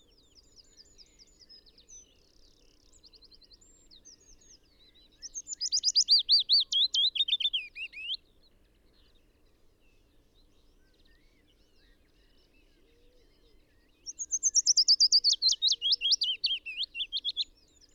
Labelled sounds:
Willow Warbler (Phylloscopus trochilus)
- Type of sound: song